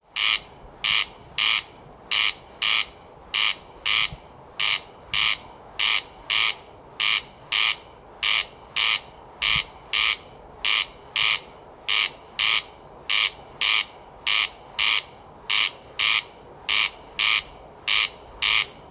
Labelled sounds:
Corn Crake (Crex crex)
- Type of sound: song
- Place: Berlin, Berlin, Germany
- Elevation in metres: 70
- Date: 2015-06-12 00:00